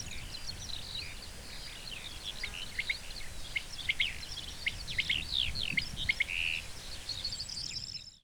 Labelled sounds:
Common Quail (Coturnix coturnix)
- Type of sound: song
- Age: adult
- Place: Arrondissement de Châtellerault (near Les Trois-Moutiers), Vienne, Nouvelle-Aquitaine, France
- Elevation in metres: 70
- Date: 2023-06-05 11:00